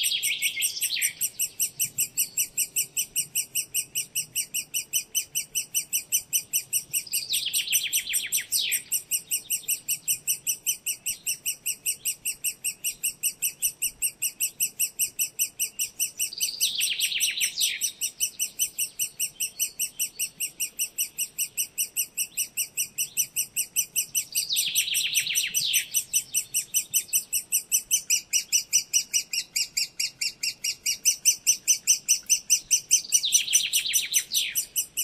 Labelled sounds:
Great Spotted Woodpecker (Dendrocopos major)
- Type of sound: begging call